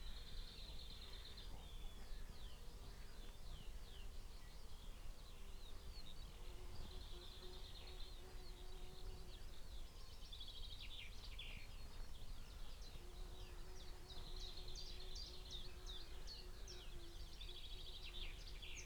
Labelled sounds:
Willow Warbler (Phylloscopus trochilus)